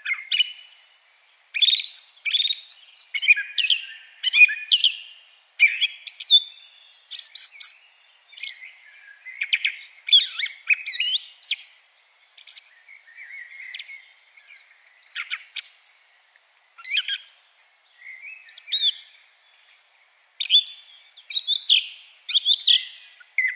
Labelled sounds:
Song Thrush (Turdus philomelos)